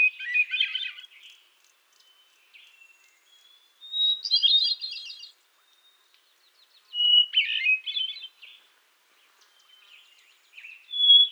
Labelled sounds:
Hermit Thrush (Catharus guttatus)
- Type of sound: song